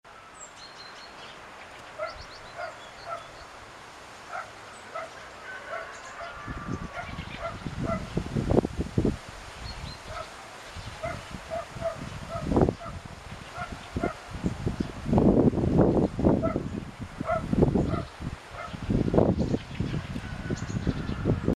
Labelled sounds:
Great Tit (Parus major)
- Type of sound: call
- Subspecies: major
- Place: Toky, Pidvolochys'kyi district, Ternopil's'ka oblast, Ukraine
- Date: 2017-10-14 10:17